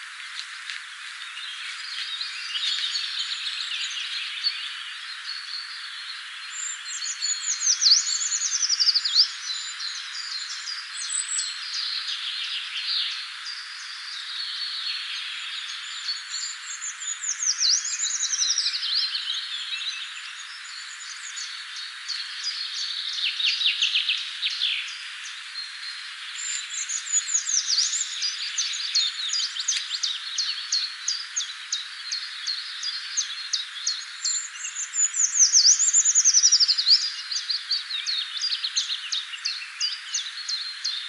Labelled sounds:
Eurasian Treecreeper (Certhia familiaris)
- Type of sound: song